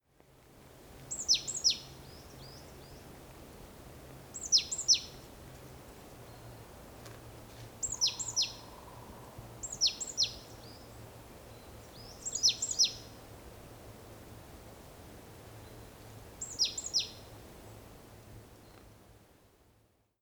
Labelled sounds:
Great Tit (Parus major)
- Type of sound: alarm call
- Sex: male
- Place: Naturpark Stromberg-Heuchelberg, Baden-Württemberg, Germany
- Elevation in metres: 420
- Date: 2017-03-03 16:35